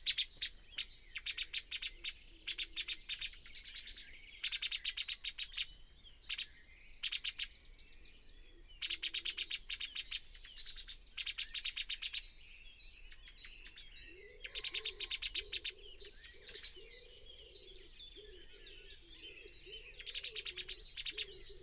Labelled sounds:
Common Blackbird (Turdus merula)